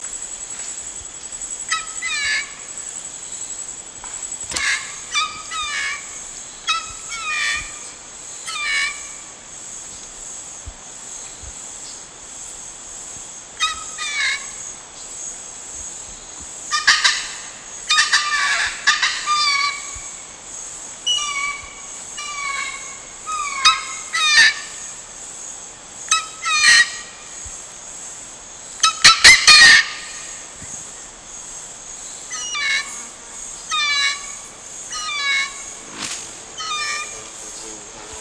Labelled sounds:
Red-throated Caracara (Ibycter americanus)
- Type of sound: call
- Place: Rio Grande area, Bolivar, Venezuela
- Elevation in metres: 100
- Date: 1994-02-13
- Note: ID certainty 100%. (Archiv. tape 7 side A track 46 seq. A)